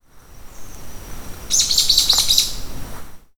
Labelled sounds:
Black-billed Scythebill (Campylorhamphus falcularius)
- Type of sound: call
- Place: PP Cruce Caballero, Misiones, Argentina
- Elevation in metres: 600
- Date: 2017-05-25 16:00